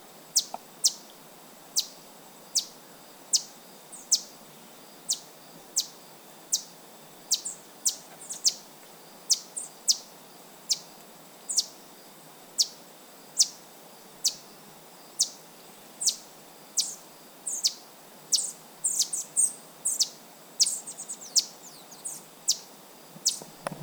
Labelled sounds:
Green Honeycreeper (Chlorophanes spiza)
- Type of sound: call